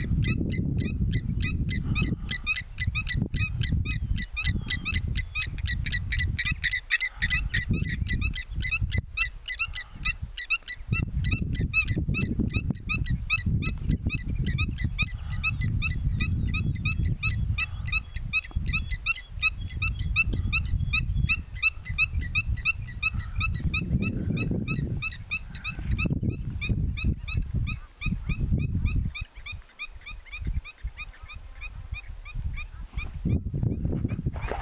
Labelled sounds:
Black-winged Stilt (Himantopus himantopus)
- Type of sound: flight call